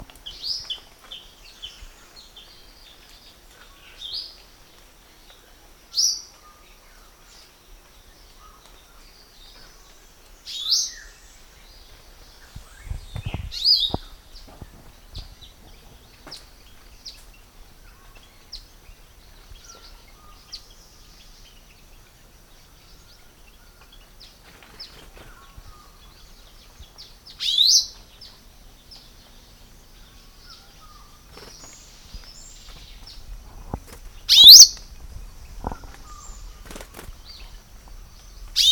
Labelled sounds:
Principe Seedeater (Crithagra rufobrunnea)
- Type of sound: call
- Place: Bom Successo, Sao Tome
- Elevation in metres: 1200
- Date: 2016-08-16 07:30